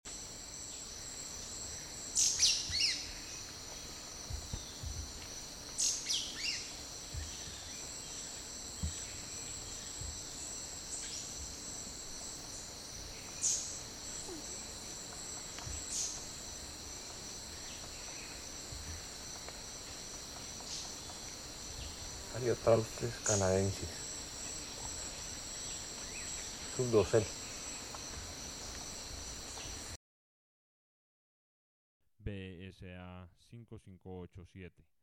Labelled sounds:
Yellow-green Grosbeak (Caryothraustes canadensis)
- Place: PNN Chiribiquete, cunaré- Amú, Colombia
- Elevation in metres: 350
- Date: 2001-01-02